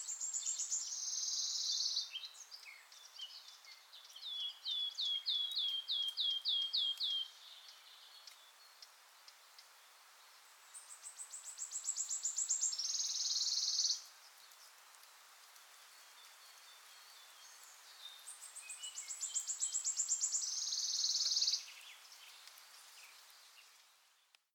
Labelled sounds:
Wood Warbler (Phylloscopus sibilatrix)
- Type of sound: song